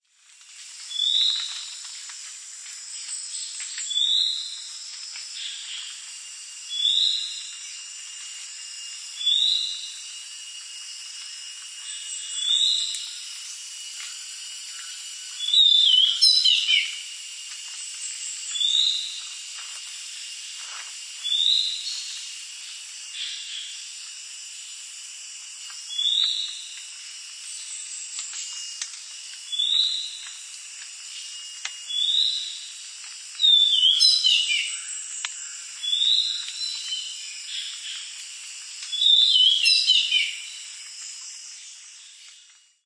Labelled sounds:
Malayan Black-capped Babbler (Pellorneum nigrocapitatum)
- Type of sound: call, song
- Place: Johor, Panti Forest Reserve, Malaysia
- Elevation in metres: 10
- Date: 2014-01-18 09:00